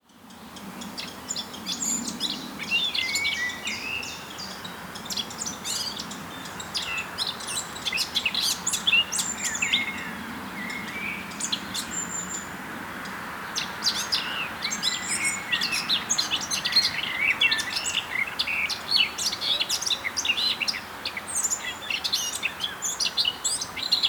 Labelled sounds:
Garden Warbler (Sylvia borin)
- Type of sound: song, subsong
- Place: Gemeinde Mäder (near Mäder), Feldkirch District, Vorarlberg, Austria
- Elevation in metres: 420
- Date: 2022-05-01 10:00
- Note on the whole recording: ZOOM H4n Pro unmodified, normalized -3dB